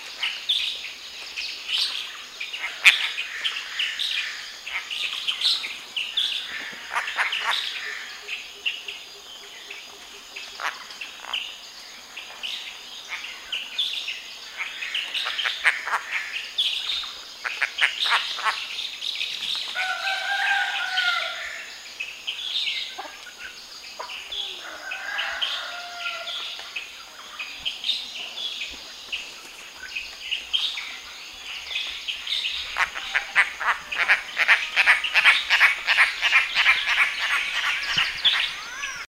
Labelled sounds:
Broad-billed Roller (Eurystomus glaucurus)
- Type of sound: call